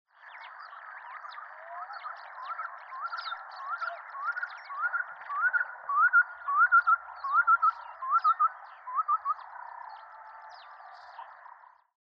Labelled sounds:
Cape Spurfowl (Pternistis capensis)
- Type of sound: call
- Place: Ceres area, Western Cape, South Africa
- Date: 2017-09-17 17:00